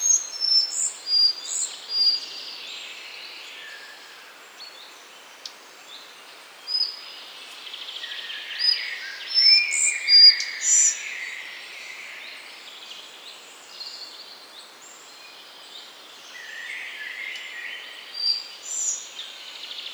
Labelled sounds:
Collared Flycatcher (Ficedula albicollis)
- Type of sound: song